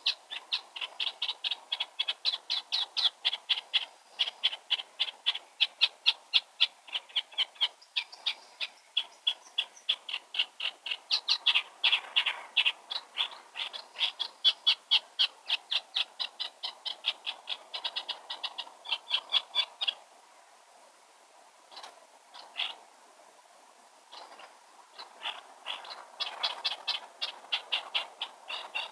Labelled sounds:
Icterine Warbler (Hippolais icterina)
- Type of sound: song